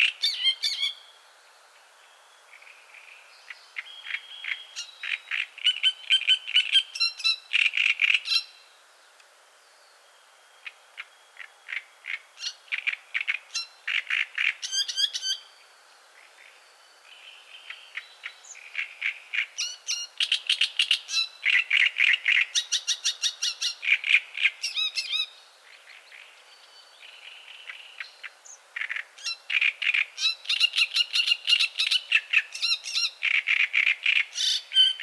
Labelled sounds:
Great Reed Warbler (Acrocephalus arundinaceus)
- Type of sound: song